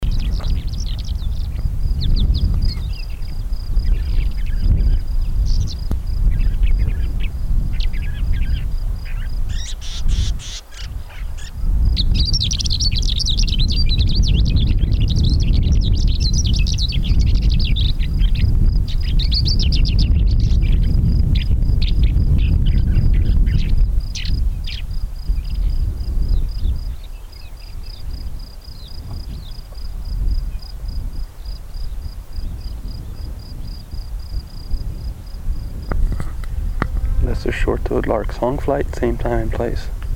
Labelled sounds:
Turkestan Short-toed Lark (Alaudala heinei)
- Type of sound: song
- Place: Erçek, Van Merkez, Van Province, Turkey
- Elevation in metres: 1800
- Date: 2013-06-24 17:00